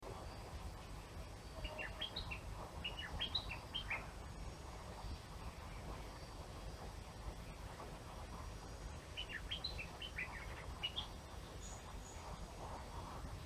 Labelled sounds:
Stripe-throated Bulbul (Pycnonotus finlaysoni)
- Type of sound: call
- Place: Taman Negara national park, Malaysia
- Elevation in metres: 110
- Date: 2018-08-04 12:49